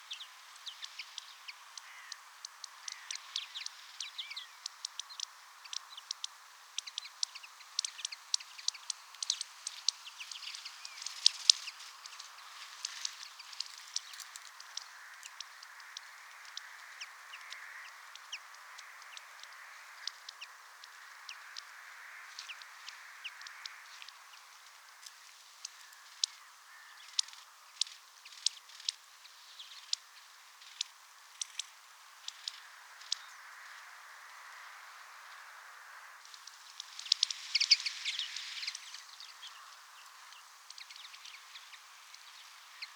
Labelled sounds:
Corn Bunting (Emberiza calandra)
- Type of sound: flight call
- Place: Corbreuse, Essonne, Île-de-France, France
- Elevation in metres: 150
- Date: 2020-01-18 09:00